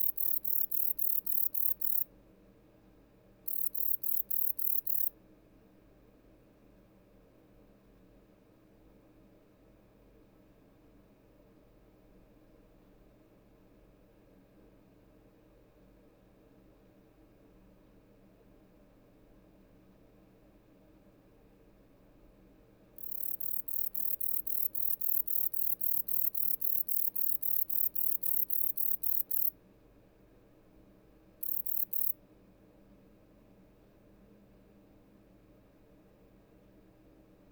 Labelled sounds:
Bicolorana bicolor
- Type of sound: calling song